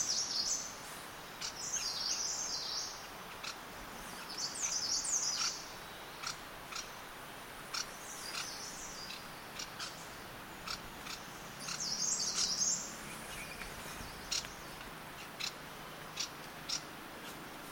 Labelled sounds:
Mountain Tailorbird (Phyllergates cucullatus)
- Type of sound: call
- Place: Doi Inthanon, Km 37 jeep track, Thailand
- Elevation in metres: 1900
- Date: 2014-01-13 08:30
- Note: This is a contact call I seldom hear. Bird singing is Davison's Leaf Warbler